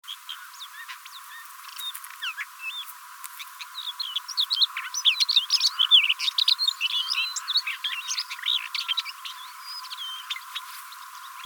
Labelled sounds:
Common Whitethroat (Curruca communis)
- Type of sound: song
- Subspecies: rubicola
- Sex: male
- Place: Kazminwody, Saryagash District, South Kazakhstan, Kazakhstan
- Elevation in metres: 360
- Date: 2014-05-13 05:00